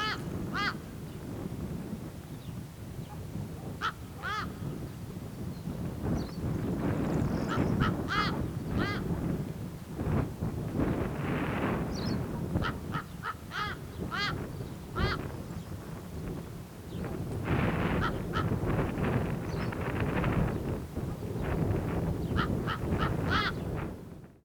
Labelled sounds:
Northern Raven (Corvus corax)
- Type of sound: flight call